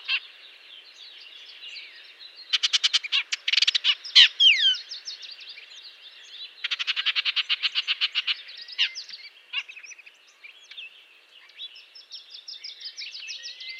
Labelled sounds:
Bullock's Oriole (Icterus bullockii)